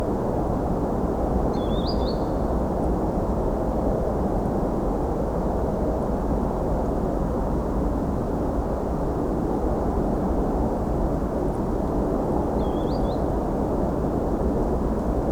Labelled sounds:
Green Sandpiper (Tringa ochropus)
- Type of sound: nocturnal flight call
- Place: Cimetière du Père Lachaise, France
- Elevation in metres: 90
- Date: 2020-03-23 03:38